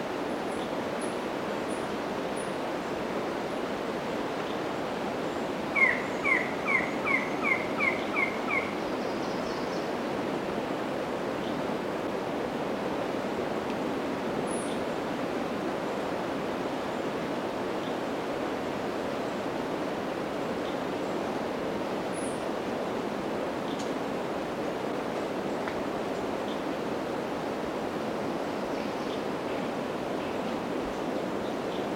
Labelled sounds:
Uniform Antshrike (Thamnophilus unicolor)
- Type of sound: song